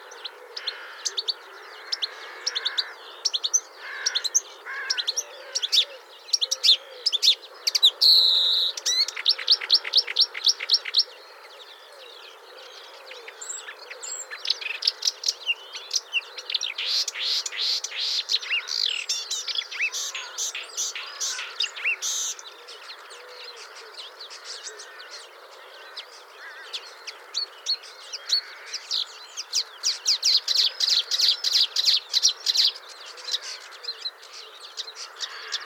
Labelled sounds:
Marsh Warbler (Acrocephalus palustris)
- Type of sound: song